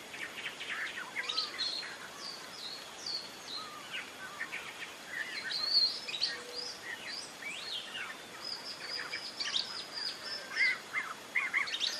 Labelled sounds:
Long-tailed Mockingbird (Mimus longicaudatus)